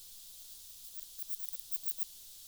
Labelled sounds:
Odontura stenoxypha
- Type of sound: calling song, female song
- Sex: female, male
- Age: adult
- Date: 2010-04-27 23:00
- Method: studio recording
- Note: original filename: ODAR1039.wav, original species name: Odontura arcuata, Weibchen in 10x10x10 Plastikkäfig, Männchen in großem Drosophila-Röhrchen mit UHER-Mikro